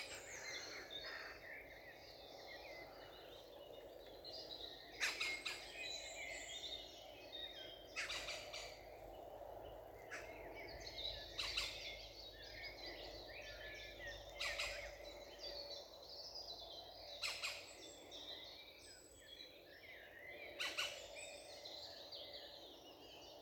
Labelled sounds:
European Green Woodpecker (Picus viridis)
- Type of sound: alarm call, call
- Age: adult
- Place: Stiens, Leeuwarden, Friesland, Netherlands
- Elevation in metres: 0
- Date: 2021-05-19 20:59